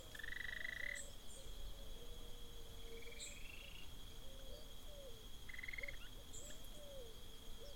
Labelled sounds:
Yellow Tyrannulet (Capsiempis flaveola)
- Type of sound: call
- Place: Botucatu, São Paulo, Brazil
- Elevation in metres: 850
- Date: 2018-06-06 10:00